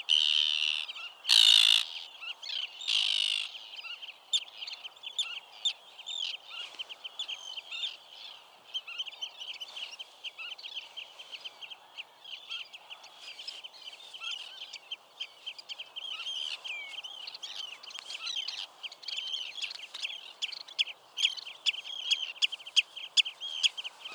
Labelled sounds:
Arctic Tern (Sterna paradisaea)